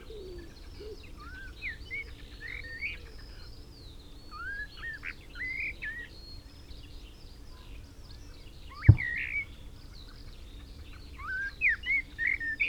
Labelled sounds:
Common Blackbird (Turdus merula)
- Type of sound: song
- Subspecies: merula
- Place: Great Britain (near Helperthorpe), North Yorkshire, England, United Kingdom
- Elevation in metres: 80
- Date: 2019-03-22 06:48
- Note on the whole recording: Blackbird song ... not filtered ... SASS used as front line mic ... background noise ... taken from extended recording